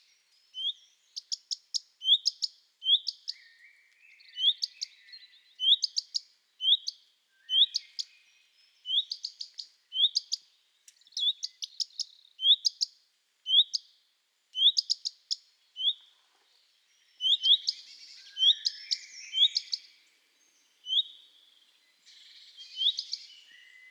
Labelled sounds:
Common Redstart (Phoenicurus phoenicurus)